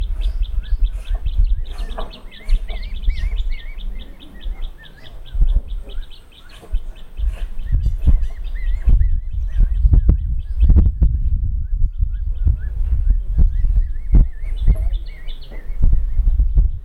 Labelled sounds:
Crowned Eagle (Stephanoaetus coronatus)
- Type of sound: masl approx call
- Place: Castle Lodge Mount Kenya, Kenya
- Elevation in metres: 2100
- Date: 2023-04-03 12:00